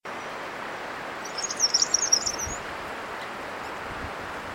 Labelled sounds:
Merida Flowerpiercer (Diglossa gloriosa)
- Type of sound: song
- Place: La Mucuy, Sierra Nevada NP, Merida, Venezuela
- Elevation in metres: 1700
- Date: 2001-03-28 00:00